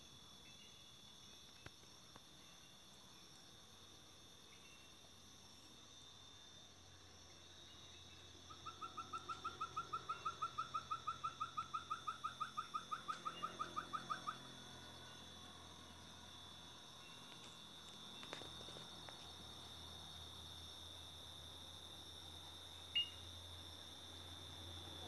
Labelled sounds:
Pacific Pygmy Owl (Glaucidium peruanum)
- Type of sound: song